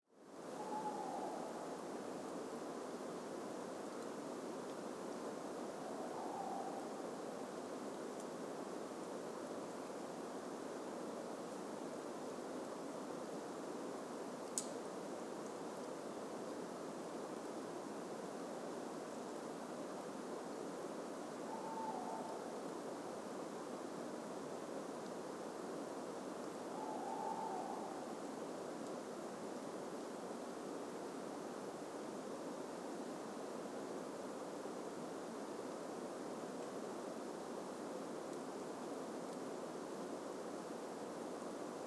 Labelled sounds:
Tawny Owl (Strix aluco)
- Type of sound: song
- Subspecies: willkonskii
- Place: Makarud, Mazandaran Province, Iran
- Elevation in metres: 1400
- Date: 2022-04-19 01:35